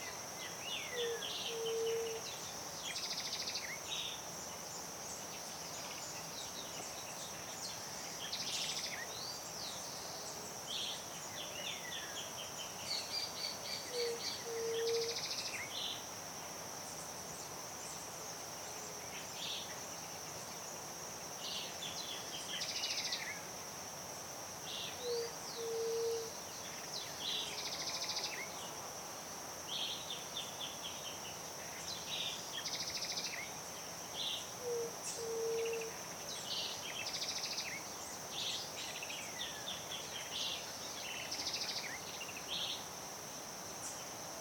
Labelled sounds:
White-tipped Dove (Leptotila verreauxi)
- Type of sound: song